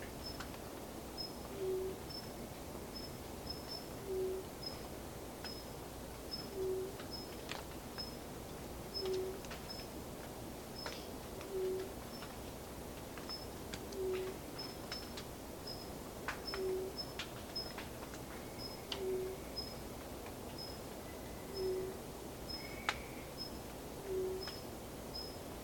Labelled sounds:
Ruddy Quail-Dove (Geotrygon montana)